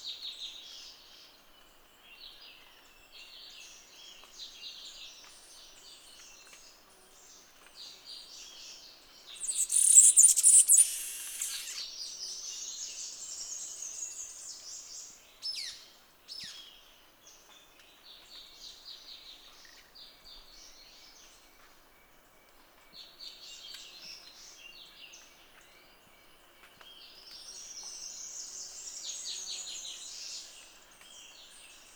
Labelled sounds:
Slaty Finch (Haplospiza rustica)
- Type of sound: song